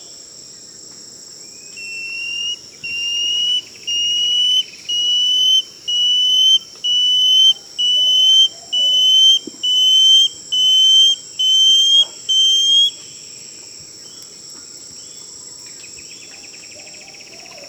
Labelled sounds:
Banded Antbird (Dichrozona cincta)
- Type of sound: song
- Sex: male
- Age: adult
- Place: Parque Nacional da Amazonia, Itaituba, State of Pará, Brazil
- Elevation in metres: 100
- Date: 2023-06-17 07:30